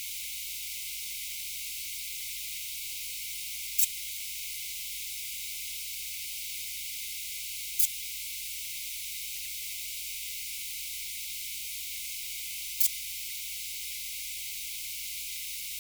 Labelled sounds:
Maquis Bush-cricket (Rhacocleis silvestrii)
- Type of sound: calling song